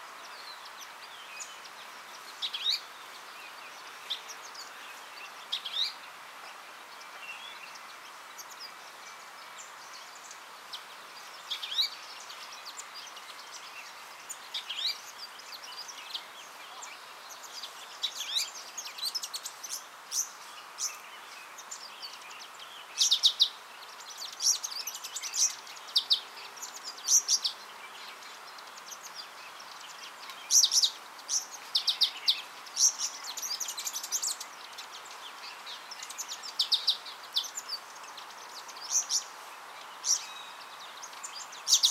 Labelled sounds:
Bronzy Sunbird (Nectarinia kilimensis)
- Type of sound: call, song
- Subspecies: kilimensis
- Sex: female, male
- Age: adult
- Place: Bowling Green, Muthaiga Country Club, Muthaiga, Nairobi County, Kenya
- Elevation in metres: 1700
- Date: 2023-08-23 10:36
- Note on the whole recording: Female calling in flight while visiting remains of a nest about 12 feet above the ground, male also calls nearby. Recording extracted from video, amplified and high pass filter applied using Audacity